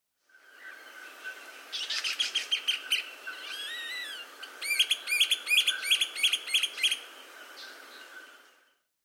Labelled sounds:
Buff-bellied Puffbird (Notharchus swainsoni)
- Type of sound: song
- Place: Microregion of Caraguatatuba, São Paulo, Brazil
- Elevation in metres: 50
- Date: 2011-08-12 13:00